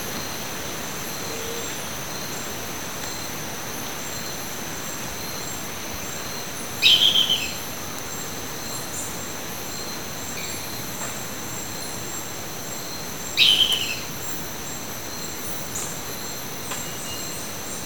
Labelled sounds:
Black-billed Flycatcher (Aphanotriccus audax)
- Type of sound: song
- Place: El Paujil ProAves Reserve, Santander, Colombia
- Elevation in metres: 190
- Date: 2019-08-10 07:01